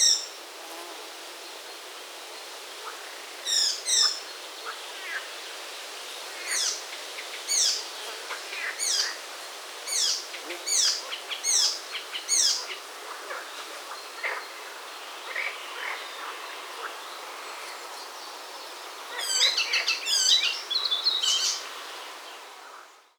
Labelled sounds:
Icterine Warbler (Hippolais icterina)
- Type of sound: song